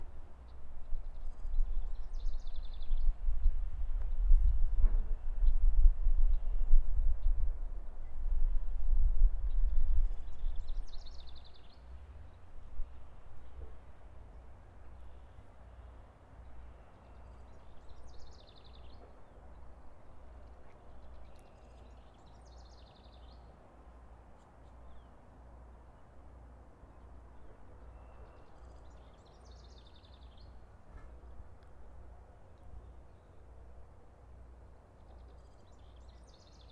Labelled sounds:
House Wren (Troglodytes aedon)
- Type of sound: song
- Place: Trent University Nature Areas (near Peterborough), Peterborough County, Ontario, Canada
- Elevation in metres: 220
- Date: 2020-05-04 08:30